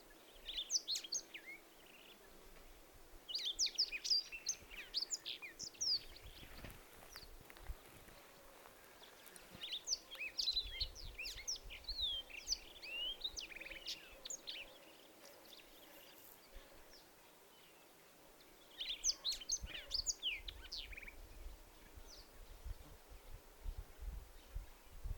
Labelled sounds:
Black-throated Canary (Crithagra atrogularis)
- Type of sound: song